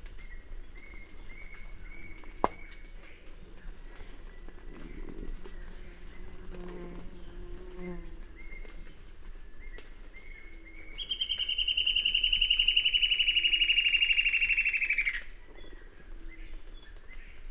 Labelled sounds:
White-browed Antbird (Myrmoborus leucophrys)
- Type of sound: song